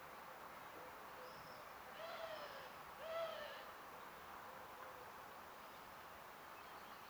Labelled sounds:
Eurasian Collared Dove (Streptopelia decaocto)
- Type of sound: flight call
- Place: Park Zdrojowy, Jelenia Góra, Dolnośląskie, Poland
- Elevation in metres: 340
- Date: 2020-07-04 17:25
- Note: Comments: Recorder left on a balcony. Recording modifications: No edits. Recorded using Olympus LS-P1. Habitat (inc. vegetation and level): Town with a park nearby, recorded on the fourth floor. Behaviour: N/A. Sex (with ID cues): N/A. Weather and other conditions: Sunny afternoon. Comments on other birds: Common swift calling